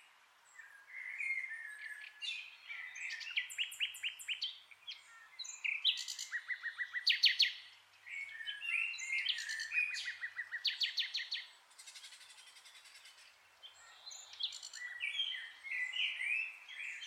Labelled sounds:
Common Nightingale (Luscinia megarhynchos)
- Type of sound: song